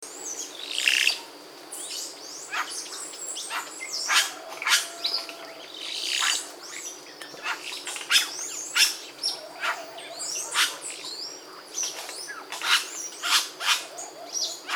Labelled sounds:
Red-rumped Cacique (Cacicus haemorrhous)
- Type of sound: call
- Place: Porto Seguro, Bahia, Brazil
- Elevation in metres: 80
- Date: 2017-05-15 07:00
- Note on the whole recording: FCF2097 - Fonoteca Casa da Floresta